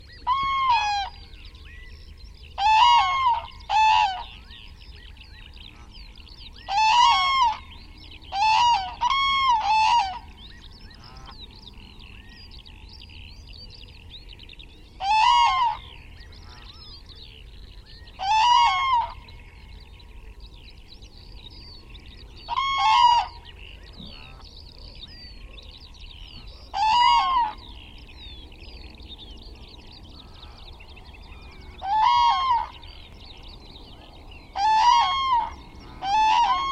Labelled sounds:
Common Crane (Grus grus)
- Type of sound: song
- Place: Häcklebergsviken, Trögden, Uppsala län, Sweden
- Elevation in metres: 0
- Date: 2018-04-11 05:46
- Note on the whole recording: 43dB(ISO/ITU) 46dB(A)